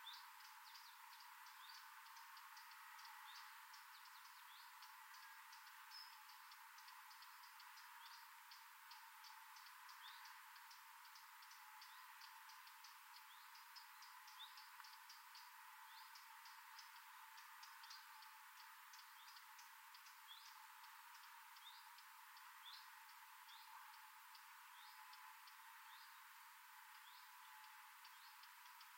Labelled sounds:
Common Kingfisher (Alcedo atthis)